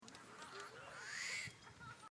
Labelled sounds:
Tricolored Blackbird (Agelaius tricolor)
- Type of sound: call
- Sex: male
- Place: Poway, San Diego County, California, United States
- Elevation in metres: 280
- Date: 2015-06-01 18:30
- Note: The male Tricolored Blackbird was seen sitting in a low-lying branch of a eucalyptus tree about ten feet off the ground, near the start of the trail around the lake at the boat dock. There was a family of three sitting on the bench that was under the tree the bird was sitting in, so most of its other vocalizations were drowned out. The bird was initially mistaken for a male Brewer's Blackbird, until it was noted that its eye was dark, and then it turned its body away from me to reveal the red and white wing patch. The other blackbirds were not harassing it, although the bird looked agitated, as it made the recorded call at least three times, while at the same time ruffling its feathers while doing it. It's unknown if this was an alarm call, but the bird did not appear to make the call on a regular interval, and only made the call when the Brewer's Blackbirds were flying near the tree it was perched in